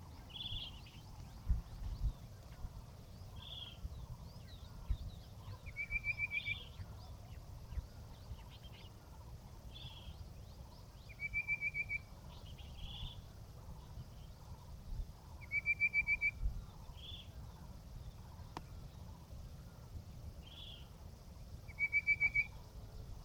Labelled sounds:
Black-chinned Babbler (Cyanoderma pyrrhops)
- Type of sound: song